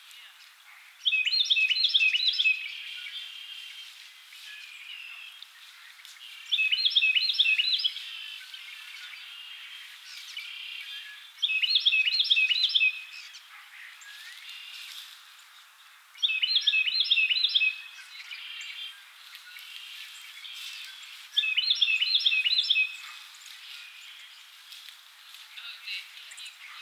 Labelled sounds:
Carolina Wren (Thryothorus ludovicianus)
- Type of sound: song
- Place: Lamar Community College Woods, Prowers Co., Colorado, United States
- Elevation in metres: 1100
- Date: 2017-02-18 08:05
- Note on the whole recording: A Carolina Wren singing at the south end of the Willow Creek Nature Trail. The species is a bit beyond its normal range here. Note: This is the same individual as in XC356085